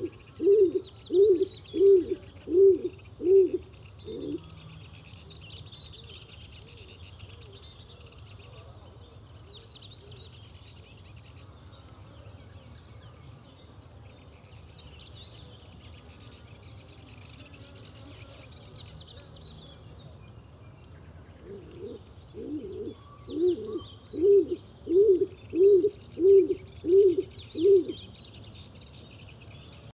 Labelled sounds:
Stock Dove (Columba oenas)
- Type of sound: song